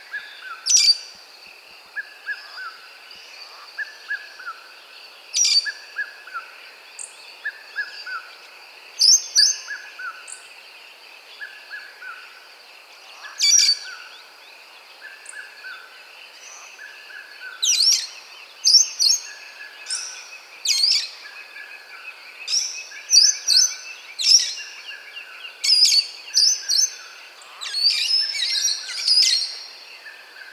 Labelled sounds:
Meyer's Parrot (Poicephalus meyeri)
- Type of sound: call